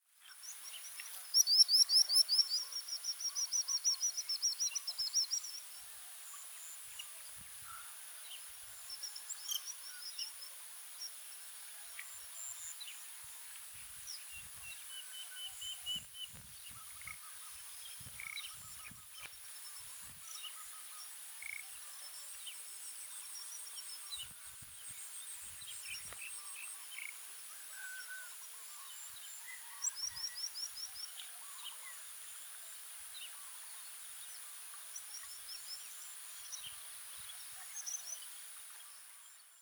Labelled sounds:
Common Sandpiper (Actitis hypoleucos)
- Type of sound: flight call
- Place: Ch'reav, Siem Reap, Cambodia
- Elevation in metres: 10
- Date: 2023-12-30 06:45